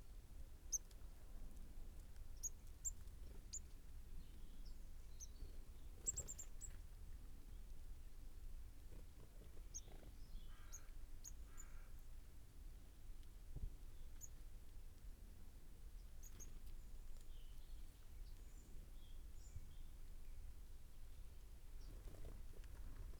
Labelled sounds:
Eurasian Blue Tit (Cyanistes caeruleus)
- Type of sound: call